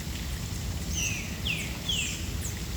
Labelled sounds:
Green-winged Saltator (Saltator similis)
- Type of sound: song
- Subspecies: similis
- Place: Jardim Botanico, Rio de Janeiro, Brazil
- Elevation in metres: 20
- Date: 2020-07-19 08:30